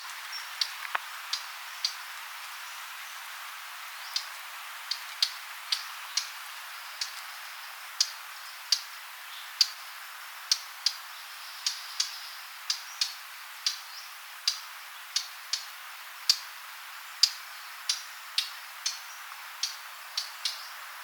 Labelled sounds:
Dusky Warbler (Phylloscopus fuscatus)
- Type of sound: call
- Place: Krong Siem Reap, Siem Reap, Siem Reap Province, Cambodia
- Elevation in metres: 40
- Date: 2018-11-18 09:30